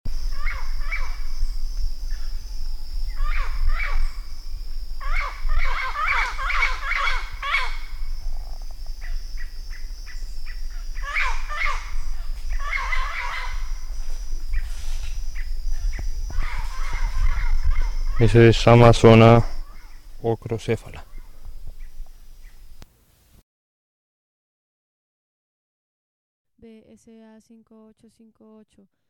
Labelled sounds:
Yellow-crowned Amazon (Amazona ochrocephala)
- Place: PNN Chiribiquete, cunaré- Amú, Colombia
- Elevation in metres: 350
- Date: 2001-01-02